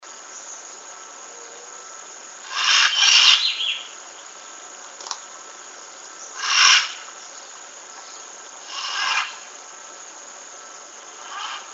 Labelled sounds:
Scarlet Macaw (Ara macao)
- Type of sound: call
- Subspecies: macao
- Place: Carara National Park, Puntarenas Province, Costa Rica
- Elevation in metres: 150
- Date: 2003-07-17
- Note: Two perched birds before flight